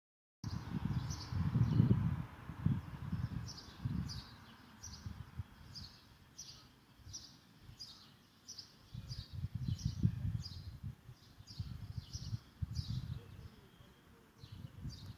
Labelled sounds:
Italian Sparrow (Passer italiae)
- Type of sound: song
- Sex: male
- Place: Castel Focognano (Rassina), Provincia di Arezzo, Toscana, Italy
- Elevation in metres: 300
- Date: 2020-05-31 16:00